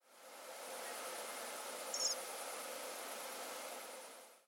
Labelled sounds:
European Pied Flycatcher (Ficedula hypoleuca)
- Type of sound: flight call
- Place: Groningen, Groningen, Groningen, Netherlands
- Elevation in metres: 0
- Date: 2019-08-27 01:30